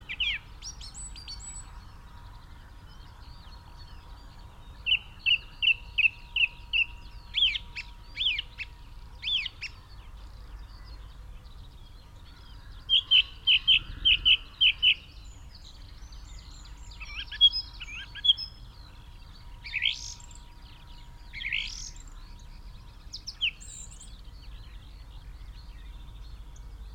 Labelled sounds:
Song Thrush (Turdus philomelos)
- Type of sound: song
- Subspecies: clarkei
- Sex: male
- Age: adult
- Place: Ryedale District, (near Helperthorpe), North Yorkshire, England, United Kingdom
- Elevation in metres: 80
- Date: 2020-03-30 07:01
- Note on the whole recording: Song thrush song ... pre-amped mics in a SASS to LS 14 ... not filtered ... background noise ... taken from extended recording